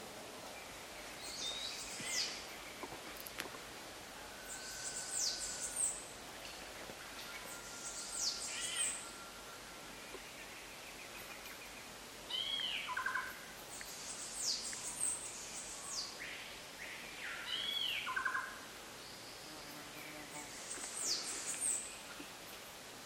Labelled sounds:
Bananaquit (Coereba flaveola)
- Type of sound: song
- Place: Feliz Natal, Fazenda Bahia, Mato Grosso, Brazil
- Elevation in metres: 360
- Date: 2023-02-22 9:52